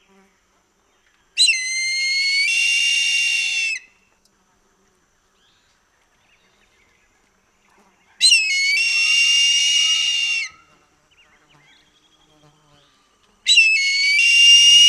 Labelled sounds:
Black-collared Hawk (Busarellus nigricollis)
- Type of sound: call